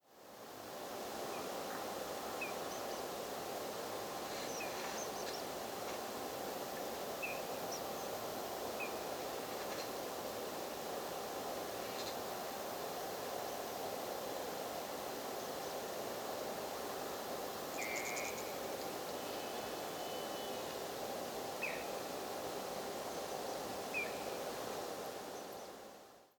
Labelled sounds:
Eurasian Dotterel (Charadrius morinellus)
- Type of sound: nocturnal flight call
- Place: Tarnos, Landes, Nouvelle-Aquitaine, France
- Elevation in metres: 40
- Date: 2020-08-24 04:52
- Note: Filters used : high pass filter : 1500 kHz - 12 dB, amplify : 15dB, fade in, fade out